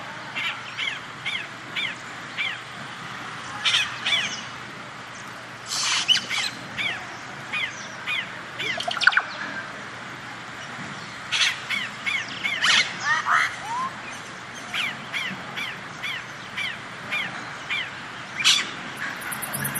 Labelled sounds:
Yellow-rumped Cacique (Cacicus cela)